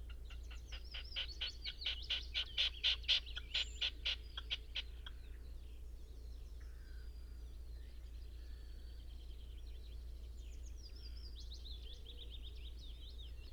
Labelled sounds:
Red-legged Partridge (Alectoris rufa)
- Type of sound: call